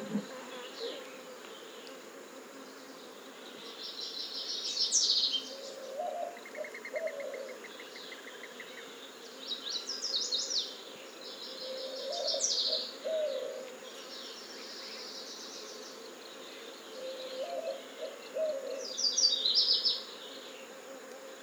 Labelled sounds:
White-winged Dove (Zenaida asiatica)
- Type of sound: song